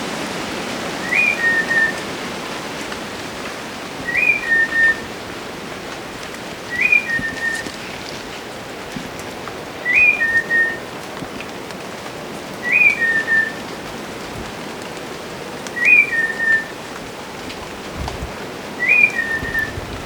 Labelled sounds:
White-breasted Wood Wren (Henicorhina leucosticta)
- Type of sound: subsong
- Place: Vistamares trail, Cerro Azul, Panamá, Panamá, Panama
- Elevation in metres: 900
- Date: 2022-03-07 08:32